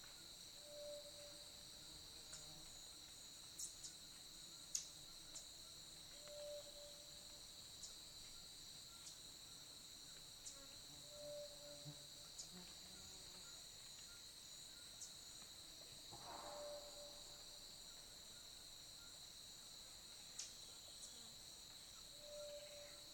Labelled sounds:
Green Honeycreeper (Chlorophanes spiza)